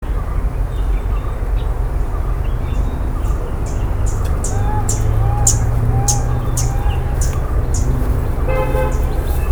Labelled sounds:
Nilgiri Flowerpecker (Dicaeum concolor)
- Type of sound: flight call
- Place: Bardez (near Calangute), North Goa, Goa, India
- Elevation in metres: 10
- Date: 2014-11-16 11:30